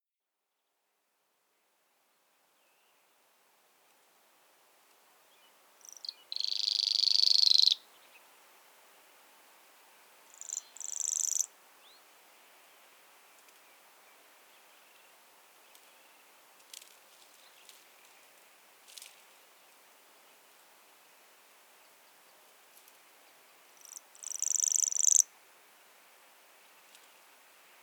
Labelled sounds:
Common Grasshopper Warbler (Locustella naevia)
- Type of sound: song
- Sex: male
- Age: adult
- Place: Waterrijk-Oost, Netherlands
- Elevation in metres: 10
- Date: 2022-04-18 21:15
- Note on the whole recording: very loud! Starts hesitating and nice to hear.. but after a while it's sings very long strophes